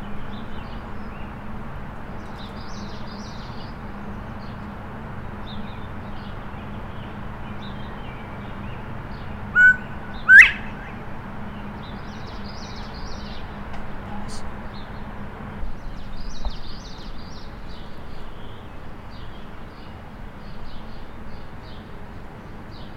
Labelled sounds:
Northern Bobwhite (Colinus virginianus)
- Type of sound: song